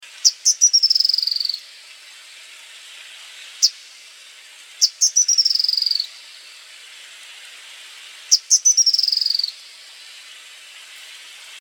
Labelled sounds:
Namaqua Warbler (Phragmacia substriata)
- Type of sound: song
- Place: Onseepkans, Northern Cape, South Africa
- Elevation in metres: 380
- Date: 2017-09-14